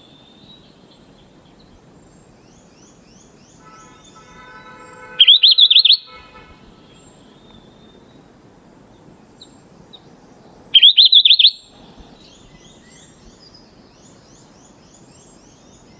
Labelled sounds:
Mishmi Wren-Babbler (Spelaeornis badeigularis)
- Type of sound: song